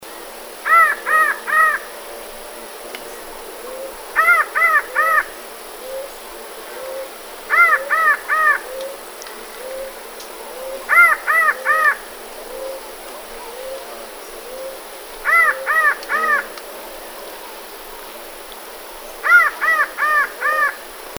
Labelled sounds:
Planalto Slaty Antshrike (Thamnophilus pelzelni)
- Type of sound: canto
- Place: Área 4 - Consultoria Terracal, Guadalupe-PI, Piauí, Brazil
- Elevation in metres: 160
- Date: 2015-03-15 08:50